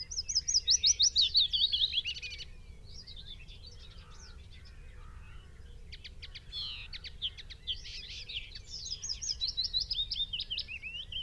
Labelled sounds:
Willow Warbler (Phylloscopus trochilus)
- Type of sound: song